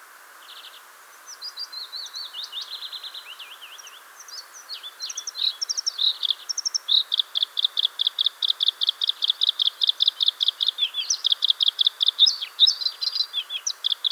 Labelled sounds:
Bluethroat (Luscinia svecica)
- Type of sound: song